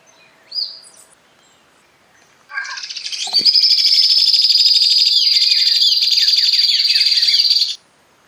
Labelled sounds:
Grey Elaenia (Myiopagis caniceps)
- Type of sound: song
- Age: adult
- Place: Taquaral de Goiás, Taquaral de Goiás, Goiás, Brazil
- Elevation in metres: 750
- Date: 2022-01-05 10:21